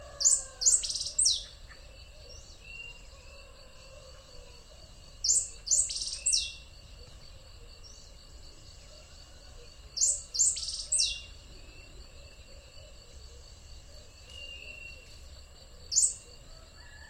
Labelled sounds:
Black-chested Sparrow (Peucaea humeralis)
- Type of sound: song
- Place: Presa de los carros, Chietla, Puebla, Mexico
- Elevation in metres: 1100
- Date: 2016-07-14 06:30
- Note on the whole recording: wildtronics mono amplified DR05 tripod Rooster Probably Dawn Song